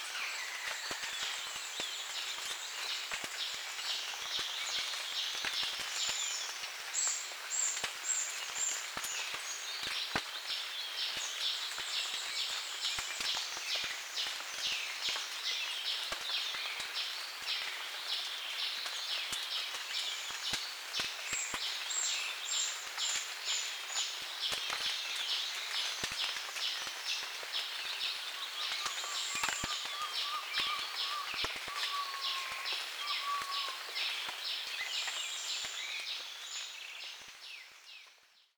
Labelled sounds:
Spotted Barbtail (Premnoplex brunnescens)
- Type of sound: song